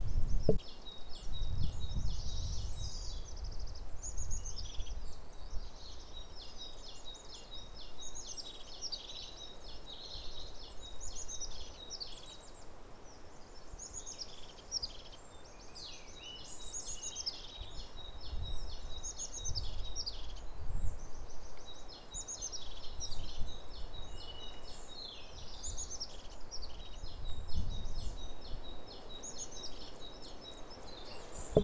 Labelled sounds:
European Crested Tit (Lophophanes cristatus)
- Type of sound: call
- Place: Lagoa da Estacada, Portugal
- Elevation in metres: 0
- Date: 2023-03-17 11:24